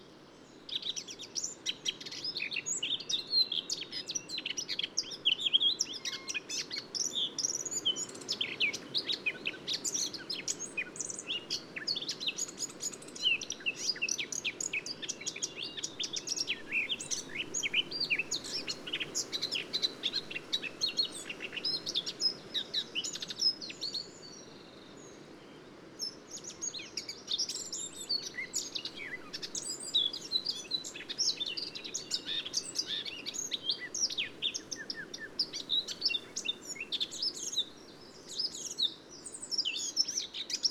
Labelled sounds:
Garden Warbler (Sylvia borin)
- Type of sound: song
- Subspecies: borin
- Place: Greifswalder Oie, Germany
- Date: 2009-05-05 05:35